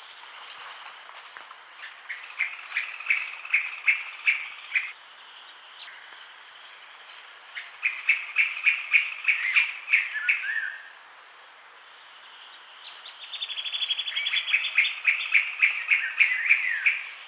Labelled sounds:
White-collared Foliage-gleaner (Anabazenops fuscus)
- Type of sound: song